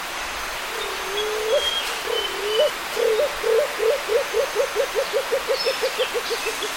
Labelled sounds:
Black Cuckoo-Dove (Turacoena modesta)
- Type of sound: song
- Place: Wetar Island, Indonesia
- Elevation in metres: 190
- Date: 2014-10-12 10:00